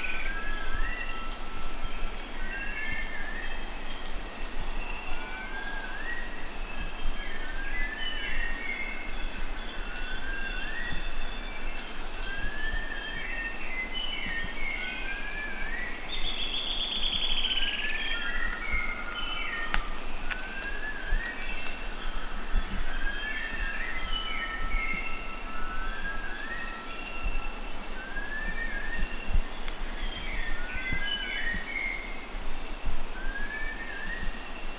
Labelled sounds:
Rufous-tailed Flatbill (Ramphotrigon ruficauda)
- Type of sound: song